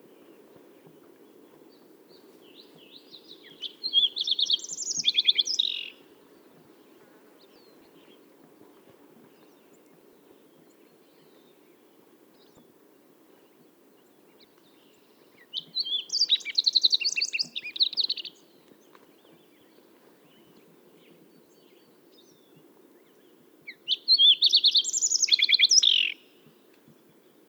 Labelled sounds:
Thick-billed Fox Sparrow (Passerella megarhyncha)
- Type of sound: song